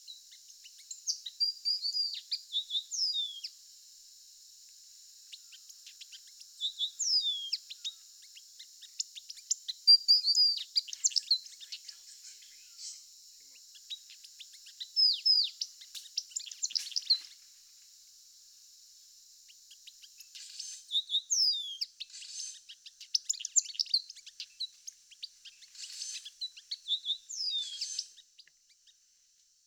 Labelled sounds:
Scrub Euphonia (Euphonia affinis)
- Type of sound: song
- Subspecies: affinis
- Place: Tenabo Municipality, Campeche, Mexico
- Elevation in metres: 10
- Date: 2018-08-25 10:30